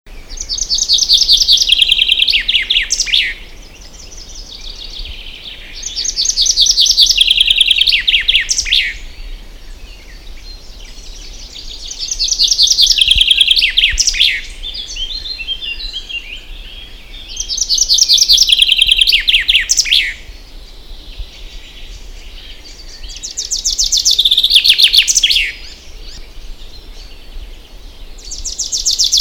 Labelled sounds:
Common Chaffinch (Fringilla coelebs)
- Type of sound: song
- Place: Örebro Municipality, Örebro län, Sweden
- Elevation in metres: 100
- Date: 2017-05-17 10:00